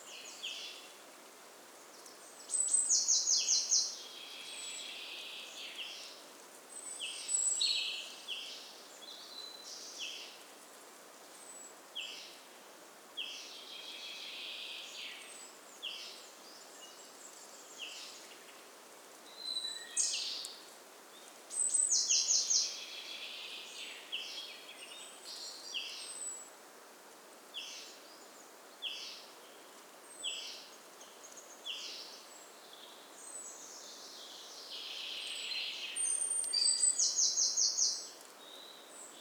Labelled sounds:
Eurasian Blue Tit (Cyanistes caeruleus)
- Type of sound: song